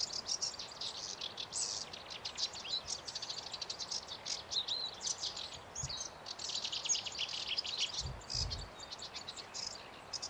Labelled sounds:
Sedge Warbler (Acrocephalus schoenobaenus)
- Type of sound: song